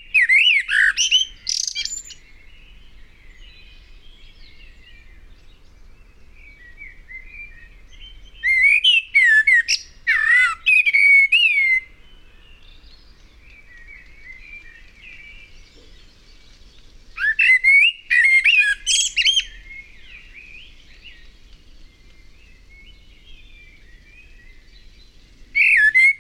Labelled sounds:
Common Blackbird (Turdus merula)
- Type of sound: song